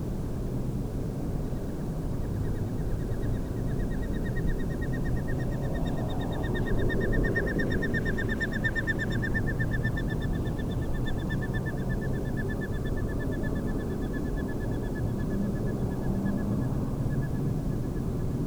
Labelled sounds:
Common Goldeneye (Bucephala clangula)
- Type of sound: nocturnal flight call
- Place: Township Of Cavan Monaghan (near Millbrook), Peterborough County, Ontario, Canada
- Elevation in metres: 260
- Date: 2022-12-09 19:00
- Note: Sound of wing whistling